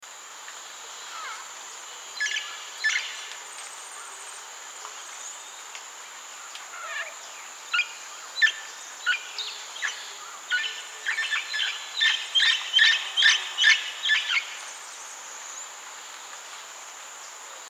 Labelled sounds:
Red-lored Amazon (Amazona autumnalis)
- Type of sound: call
- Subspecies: salvini
- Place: Las Heliconias Lodge, Alajuela, Costa Rica
- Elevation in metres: 550
- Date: 2016-11-24 07:12